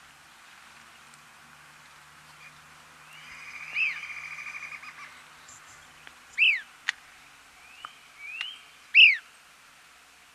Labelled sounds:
White-crested Elaenia (Elaenia albiceps)
- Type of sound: call